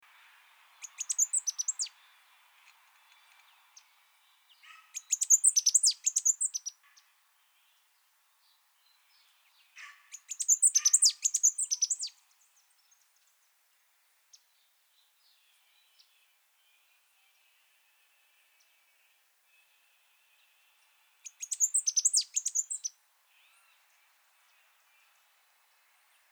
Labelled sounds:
Cinnamon-tailed Sparrow (Peucaea sumichrasti)
- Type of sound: song
- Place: Oaxaca: West of Tehuantepec, Mexico
- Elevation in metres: 110
- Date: 2015-03-24 07:01
- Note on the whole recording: same bird as XC274349, XC274371, XC274389, XC274409